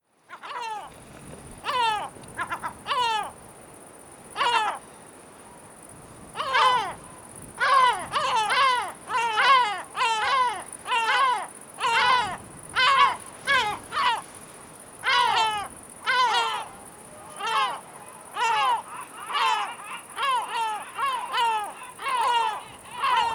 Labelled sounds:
Yellow-legged Gull (Larus michahellis)
- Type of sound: alarm call, call, flight call
- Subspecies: michahellis
- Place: Marseille, Bouches-du-Rhône, Provence-Alpes-Côte d'Azur, France
- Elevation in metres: 50
- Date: 2015-07-13 22:00
- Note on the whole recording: A small group of birds calling and surfing on a strong wind at dusk. Tettigonia viridissima bushcricket in the background. High-pass filter (300Hz, 6dB)